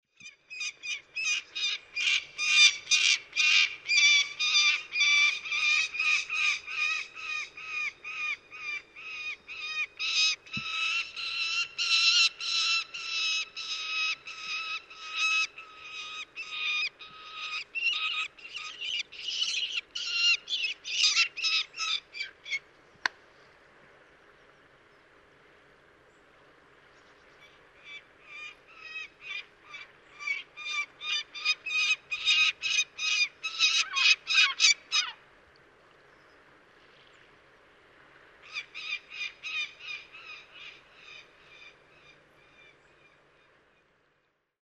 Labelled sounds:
Peregrine Falcon (Falco peregrinus)
- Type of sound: begging call
- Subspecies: peregrinus
- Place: Höganäs, Skåne län, Sweden
- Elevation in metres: 20
- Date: 2015-08-10 08:30
- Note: Juvenile calling/begging in flight, chasing the adult which accidentally drops prey in the sea